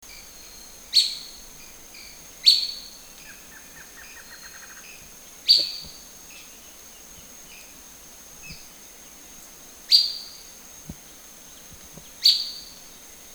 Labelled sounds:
Olivaceous Woodcreeper (Sittasomus griseicapillus)
- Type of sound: call
- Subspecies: olivaceus
- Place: Taquara - Belmonte, Bahia, Brazil
- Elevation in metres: 220
- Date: 2016-09-01 07:00
- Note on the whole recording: FCF01825 - Fonoteca Casa da Floresta